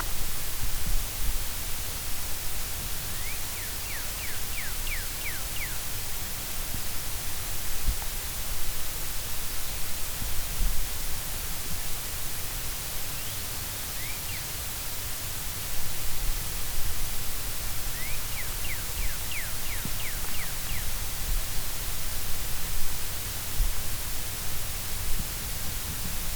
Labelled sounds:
Northern Cardinal (Cardinalis cardinalis)
- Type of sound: song